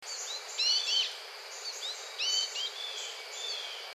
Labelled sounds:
American Goldfinch (Spinus tristis)
- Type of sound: alarm call, 'bay-bee' alarm calls
- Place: Elkins Park, PA, United States
- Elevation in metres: 50
- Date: 2011-08-31